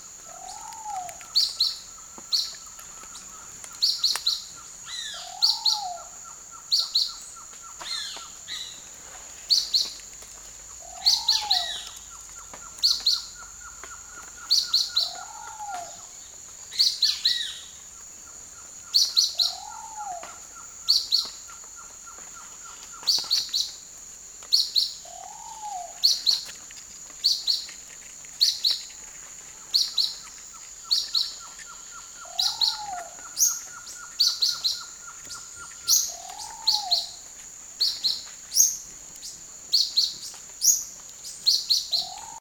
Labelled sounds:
Spot-backed Antbird (Hylophylax naevius)
- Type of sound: call